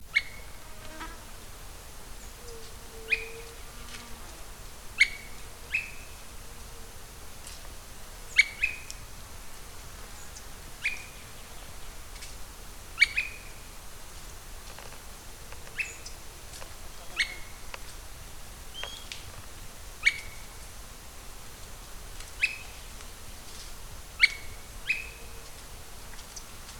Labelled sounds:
Brown-crested Flycatcher (Myiarchus tyrannulus)
- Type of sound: call
- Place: Transpantaneira, Mato Grosso, Brazil
- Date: 2005-07-28 11:00
- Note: ID certainty 100%. (Archiv. tape 376 side B track 29 seq. A)